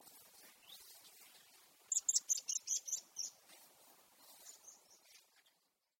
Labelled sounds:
Meadow Pipit (Anthus pratensis)
- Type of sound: flight call
- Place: La Faute-sur-Mer, Vendée, Pays de la Loire, France
- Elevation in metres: 0
- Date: 2021-01-02 11:30
- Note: Just after taking off